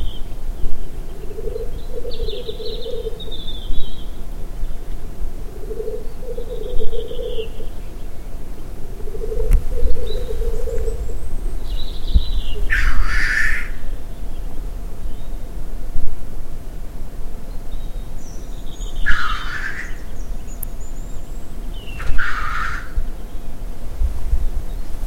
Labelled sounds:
Black Grouse (Lyrurus tetrix)
- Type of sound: display